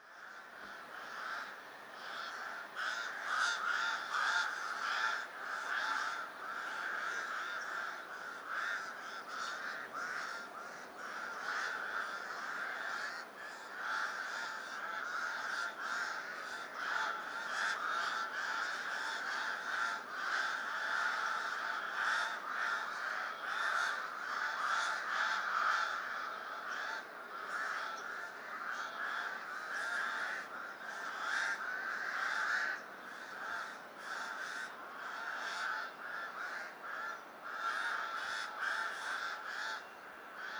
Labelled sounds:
Pied Crow (Corvus albus)
- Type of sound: alarm call
- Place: Almadies, Ngor, Dakar, Senegal
- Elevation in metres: 10
- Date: 2017-01-05 16:00